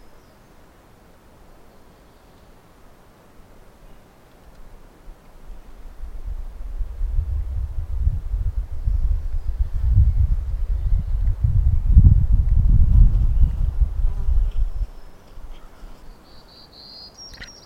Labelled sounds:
Slate-colored Fox Sparrow (Passerella schistacea)
- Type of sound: song